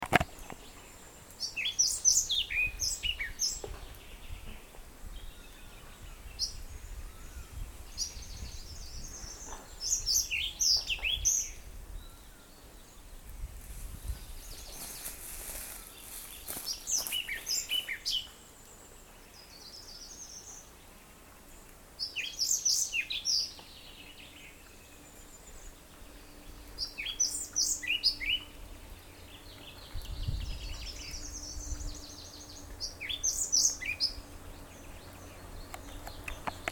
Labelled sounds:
Atlas Pied Flycatcher (Ficedula speculigera)
- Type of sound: Song
- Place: Ifrane, Morocco
- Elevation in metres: 1700
- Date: 2012-06-12